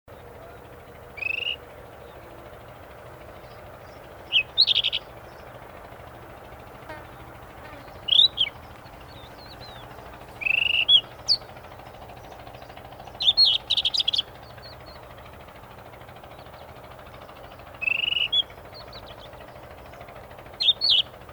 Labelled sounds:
Rufous-tailed Scrub Robin (Cercotrichas galactotes)
- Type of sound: song
- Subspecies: galactotes
- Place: Sandafa Al Far, Egypt
- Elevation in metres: 40
- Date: 2012-05-17 07:35
- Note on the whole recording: background: anthropogenic & traffic noise